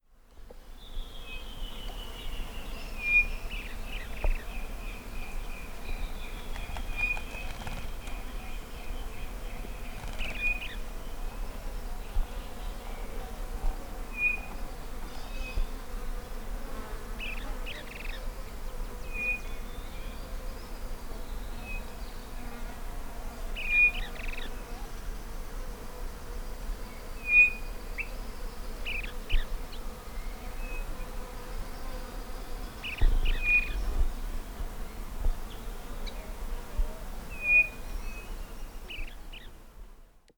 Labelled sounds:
White-bellied Nothura (Nothura boraquira)
- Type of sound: song
- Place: Jequié, Bahia, Brazil
- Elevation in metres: 220
- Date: 2020-02-04 11:00